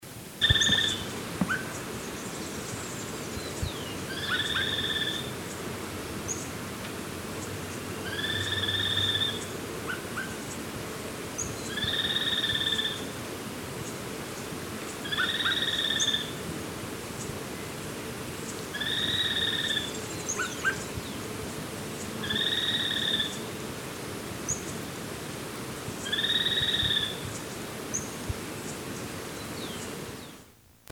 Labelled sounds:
Spillmann's Tapaculo (Scytalopus spillmanni)
- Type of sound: alarm
- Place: Napo: pass of Cord. de los Guacamayos, Ecuador
- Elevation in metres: 2300
- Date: 1991-01-25